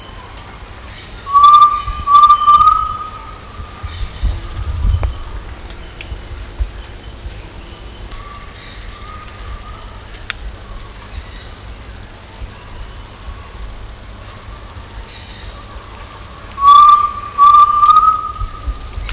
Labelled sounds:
Undulated Tinamou (Crypturellus undulatus)
- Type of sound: call
- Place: Cocha Cashu Biological Station, Manu National Park, Peru
- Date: 2001-09-07 05:30
- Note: loud calls. Habitat: Evergreen lowland forest, Flood plain forest. Ref: CC6B60